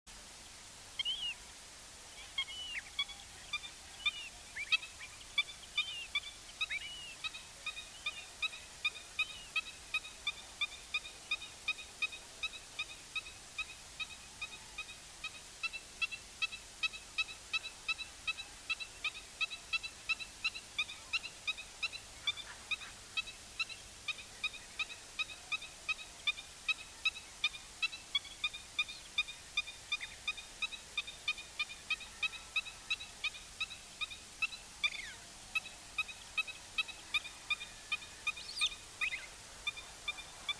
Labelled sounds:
Black-winged Stilt (Himantopus himantopus)
- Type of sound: call
- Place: salinas de bonanza, sanlúcar de barrameda, cádiz, andalucía, Spain
- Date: 2016-08-07